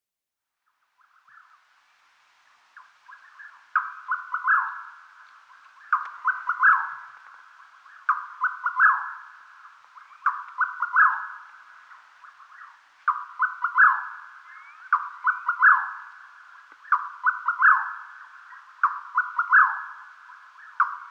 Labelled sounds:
Rufous Nightjar (Antrostomus rufus)
- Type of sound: song
- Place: Santa Laura pass, Salta, Argentina
- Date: 2013-10-16 05:30